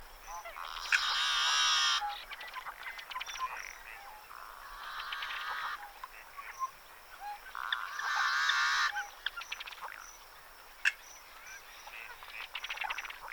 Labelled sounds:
Yellow-headed Blackbird (Xanthocephalus xanthocephalus)
- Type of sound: song
- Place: Lander, Wyoming, United States
- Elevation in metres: 1690
- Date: 2007-06-10 18:58